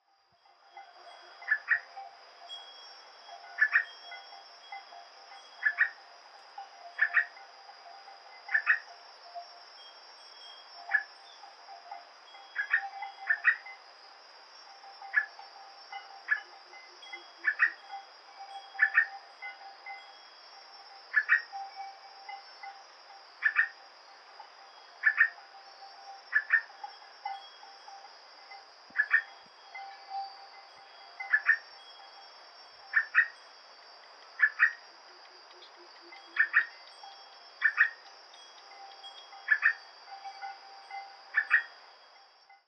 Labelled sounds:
Yellow-vented Bulbul (Pycnonotus goiavier)
- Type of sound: call, drumming
- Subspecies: jambu
- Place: Ban Namsanam, Khammouane, Laos
- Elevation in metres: 160
- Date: 2023-06-03 15:00
- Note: Warning call? Adult carrying food, presumably for chicks in neaby nest